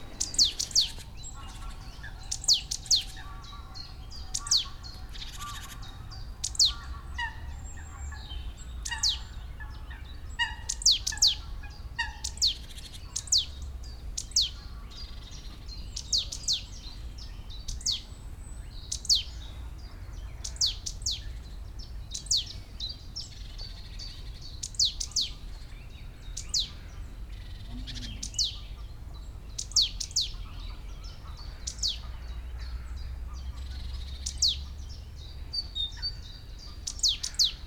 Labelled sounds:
Great Tit (Parus major)
- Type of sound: call
- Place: Wernsdorfer See (near Gosen-Neu Zittau), Brandenburg, Germany
- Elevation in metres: 40
- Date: 2021-04-04 09:15